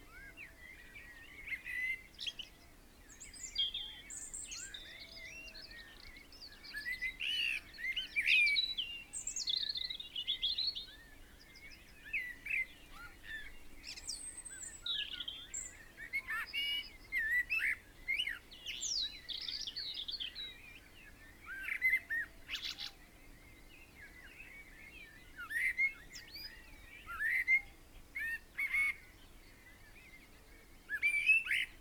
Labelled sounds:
Common Blackbird (Turdus merula)